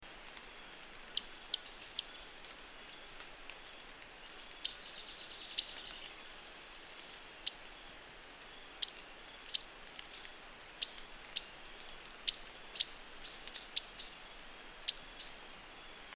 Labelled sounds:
Pacific Tuftedcheek (Pseudocolaptes johnsoni)
- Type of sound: call, song
- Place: RNA Las Tangaras, Choco, Colombia
- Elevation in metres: 1800
- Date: 2011-02-26 08:30
- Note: natural vocalization; from one of a pair that was part of a large mixed flock